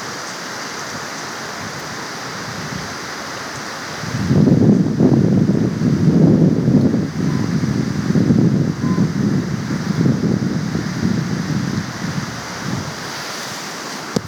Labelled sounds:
Northern Pygmy Owl (Glaucidium californicum)
- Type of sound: call